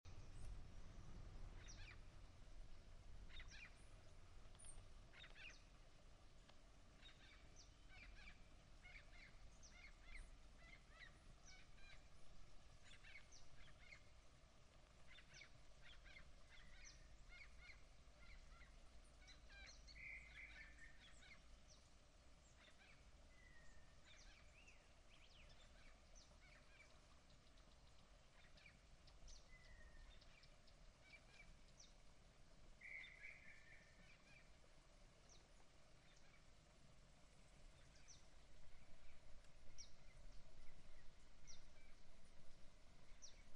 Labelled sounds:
Scaly-naped Amazon (Amazona mercenarius)
- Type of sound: flight call
- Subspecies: mercenarius
- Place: Bosque Siberia, Santa Cruz, Bolivia
- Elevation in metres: 2600
- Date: 2016-09-10 08:00
- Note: Distant (and growing steadily more distant) flight calls of two individuals